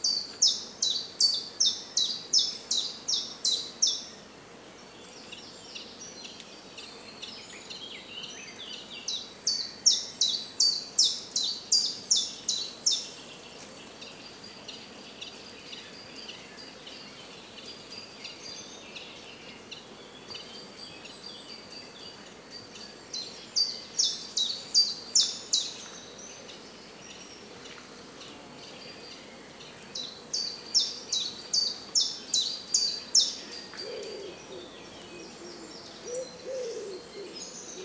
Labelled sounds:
Common Chiffchaff (Phylloscopus collybita)
- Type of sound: song